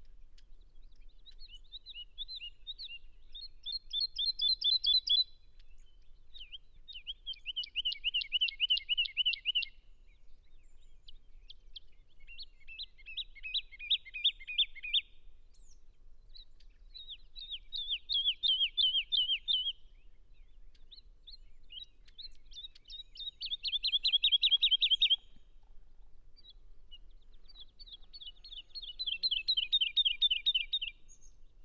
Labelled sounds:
Woodlark (Lullula arborea)
- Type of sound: song